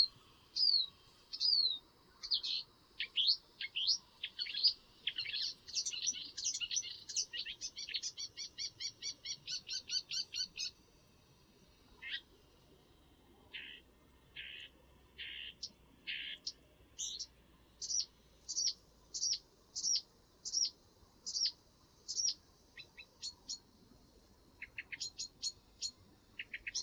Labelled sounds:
Marsh Warbler (Acrocephalus palustris)
- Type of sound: song